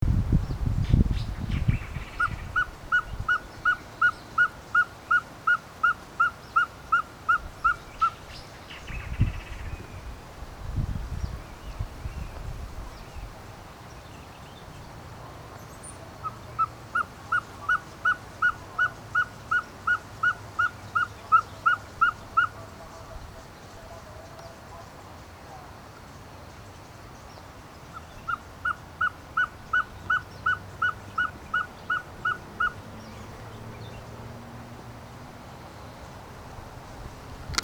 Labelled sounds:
Ferruginous Pygmy Owl (Glaucidium brasilianum)
- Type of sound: song
- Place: El Tizatillo, near Tegucigalpa, Honduras
- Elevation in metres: 1300
- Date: 2017-11-12 08:30